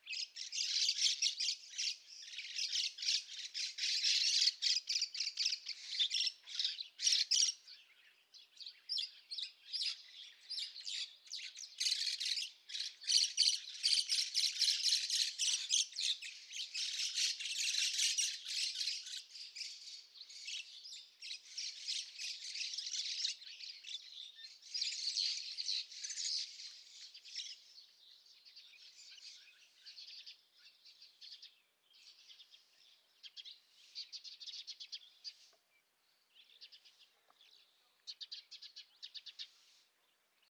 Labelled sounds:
White-cheeked Starling (Spodiopsar cineraceus)
- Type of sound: call